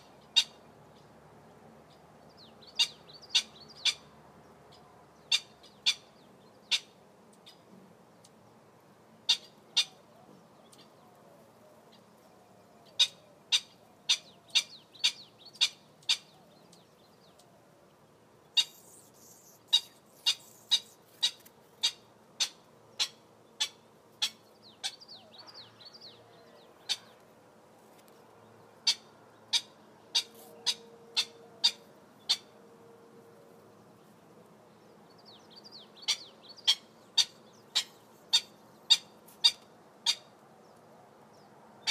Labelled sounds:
Ridgway's Rail (Rallus obsoletus)
- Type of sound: call